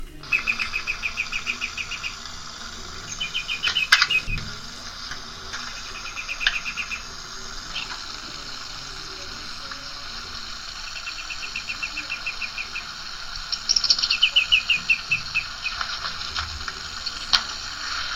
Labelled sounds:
Dusky Antbird (Cercomacroides tyrannina)
- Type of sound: song
- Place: Tarazá, Antioquia, Colombia
- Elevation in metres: 180
- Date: 2016-02-03 08:00
- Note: Heard on forest interior of lowland evergreen forest at understory. Recording distance was 10 meters. The cut was edited and amplified ( 6 db). It was recorded with a sony voice recorder ICD.BX140. Similar to song of M.ignota but I consider that is not this species?